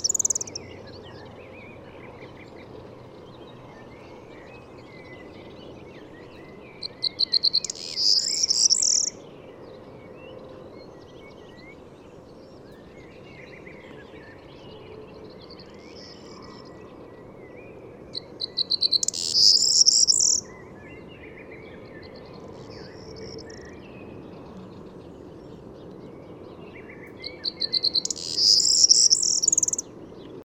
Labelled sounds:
Corn Bunting (Emberiza calandra)
- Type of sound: song